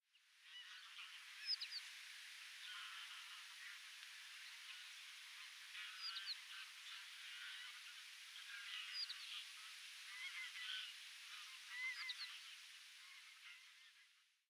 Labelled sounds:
Horned Lark (Eremophila alpestris)
- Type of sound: flight call
- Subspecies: flava
- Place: Westenschouwen, Schouwen-Duiveland, Zeeland, Netherlands
- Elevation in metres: 10
- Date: 2020-11-06 10:51